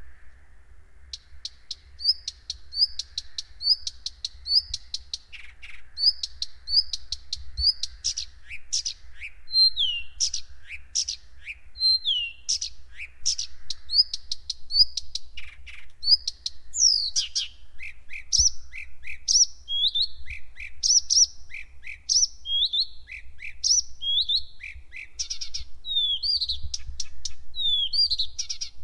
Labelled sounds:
Blyth's Reed Warbler (Acrocephalus dumetorum)